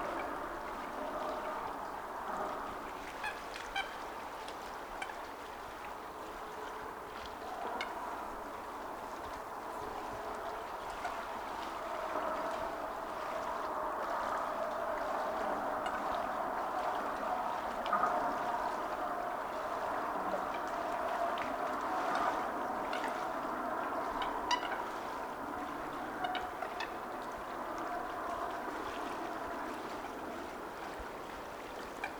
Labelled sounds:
American Coot (Fulica americana)
- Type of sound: call